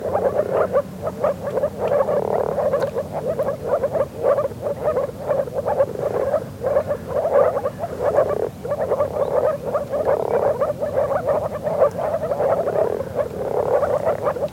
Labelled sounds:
Moor Frog (Rana arvalis)
- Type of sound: advertisement call
- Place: Arrondissement Antwerpen (near Kalmthout), Antwerp, Flanders, Belgium
- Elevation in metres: 10
- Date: 2021-03-03 09:00